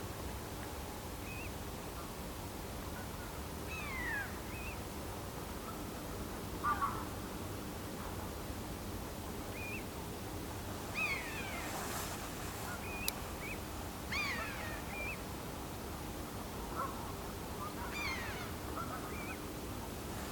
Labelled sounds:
Common Ringed Plover (Charadrius hiaticula)
- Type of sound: flight call
- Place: Essen, Antwerpen, Vlaanderen, Belgium
- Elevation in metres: 30
- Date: 2018-09-01 00:00